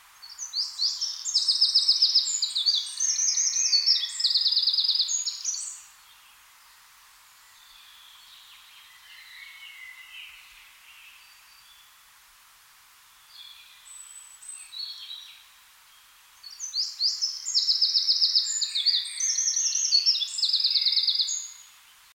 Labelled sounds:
Eurasian Wren (Troglodytes troglodytes)
- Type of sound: song